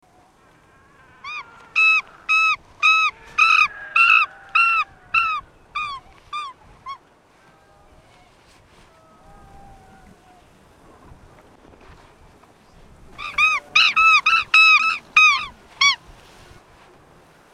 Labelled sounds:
Brown Skua (Stercorarius antarcticus)
- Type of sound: call
- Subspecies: lonnbergi
- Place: Prion Island, South Georgia, United Kingdom
- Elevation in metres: 0
- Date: 2015-02-13 16:10
- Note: natural vocalization; calls from a pair of birds in the air close overhead, possibly near a nest. Habitat was tall, dense bunch grass on top of a high-point over the ocean